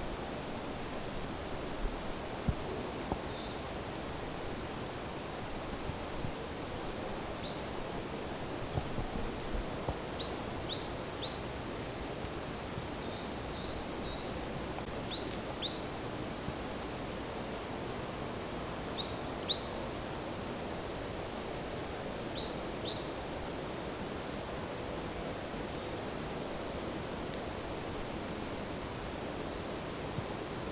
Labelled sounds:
Coal Tit (Periparus ater)